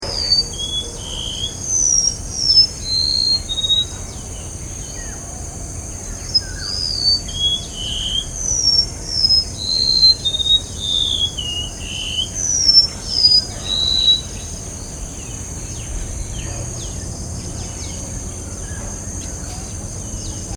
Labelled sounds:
Golden-bellied Gerygone (Gerygone sulphurea)
- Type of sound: song
- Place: Neo Tiew Lane, Singapore
- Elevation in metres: 10
- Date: 2016-12-31 09:00